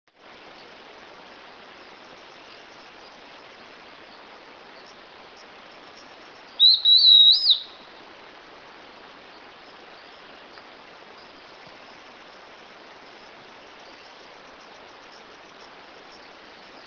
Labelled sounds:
Stripe-backed Antbird (Myrmorchilus strigilatus)
- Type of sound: song
- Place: Raso da Catarina Ecological Station, Jeremoabo, Bahia., Brazil
- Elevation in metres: 468
- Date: 2009-07-16 16:10